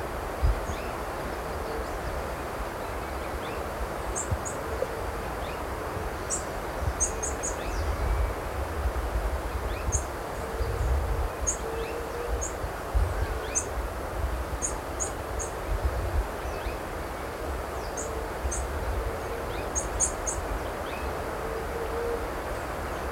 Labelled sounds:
Rufous-chested Tanager (Thlypopsis ornata)
- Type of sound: call